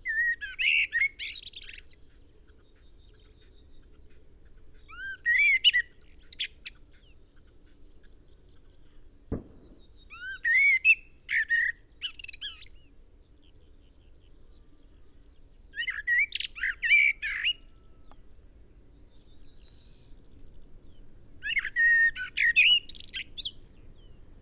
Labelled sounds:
Common Blackbird (Turdus merula)
- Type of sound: song